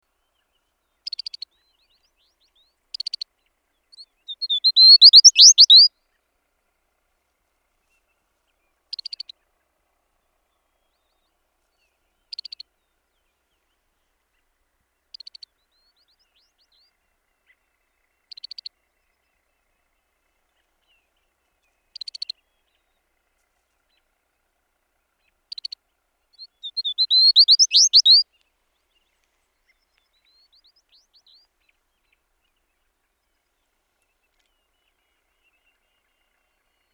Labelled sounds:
Smith's Longspur (Calcarius pictus)
- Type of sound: call, song
- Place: Surfbird Mountain, Dempster Highway KM 98, Yukon, Canada
- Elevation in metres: 1200
- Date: 2014-06-05 23:00
- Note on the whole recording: response to playback from one of the silent males in XC181801